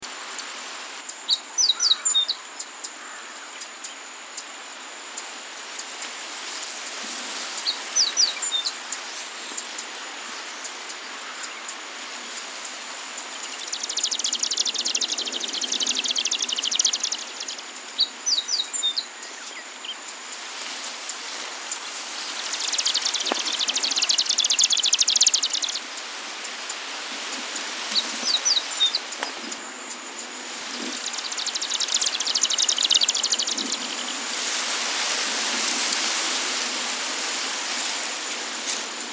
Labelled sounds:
Japanese Reed Bunting (Emberiza yessoensis)
- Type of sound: song
- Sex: male
- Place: Tonegawa, Chiba Prefecture, Japan
- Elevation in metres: 0
- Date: 2013-06-29 09:30
- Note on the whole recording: Singing atop reeds growing in shallow water